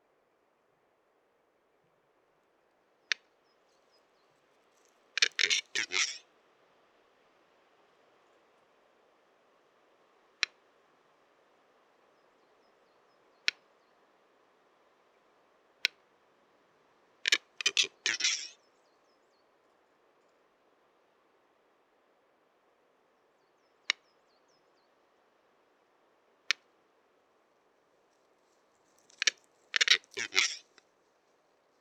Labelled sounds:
Western Capercaillie (Tetrao urogallus)
- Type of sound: song